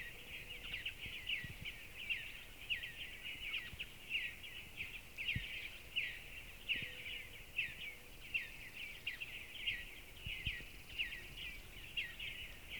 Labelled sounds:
Western Bluebird (Sialia mexicana)